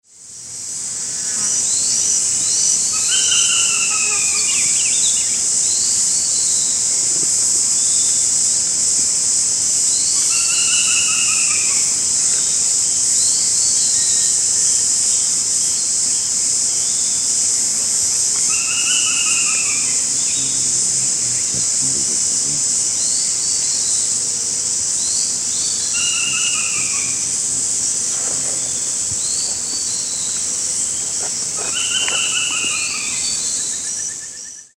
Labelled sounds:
Buff-throated Foliage-gleaner (Automolus ochrolaemus)
- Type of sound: song
- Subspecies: pallidigularis
- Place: Esmeraldas: Humedal de Yalare, Ecuador
- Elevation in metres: 20
- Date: 2002-02-16 08:46